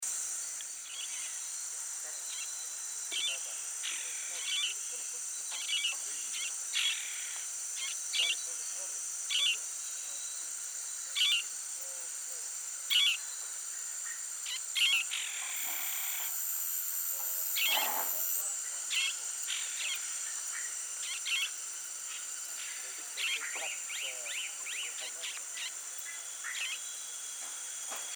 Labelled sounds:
Scarlet-shouldered Parrotlet (Touit huetii)
- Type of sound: flight call
- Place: Sacha Lodge, Sucumbios, Ecuador
- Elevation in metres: 240
- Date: 2015-02-17 18:00